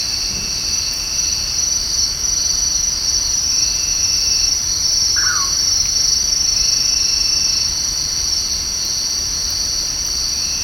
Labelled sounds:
Eared Poorwill (Nyctiphrynus mcleodii)
- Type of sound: call
- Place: Cabo Corrientes, Jalisco, Mexico
- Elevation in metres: 950
- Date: 2019-02-08 19:30